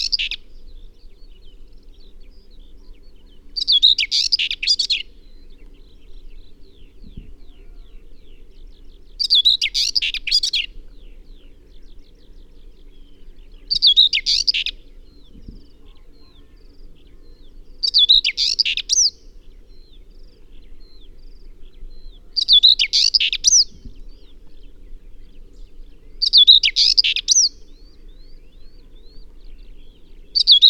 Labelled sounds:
Common Whitethroat (Curruca communis)
- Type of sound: song